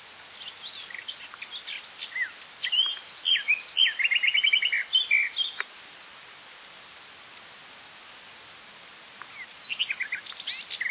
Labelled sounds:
Garden Warbler (Sylvia borin)
- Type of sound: song